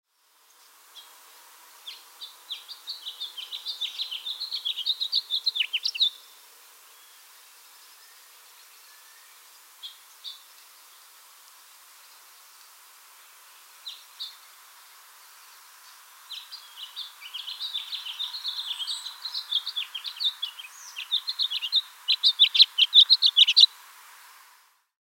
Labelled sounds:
House Finch (Haemorhous mexicanus)
- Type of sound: song
- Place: Alaksen Wildlife Refuge, Delta, Greater Vancouver, British Columbia, Canada
- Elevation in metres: 0
- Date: 2015-03-07 09:00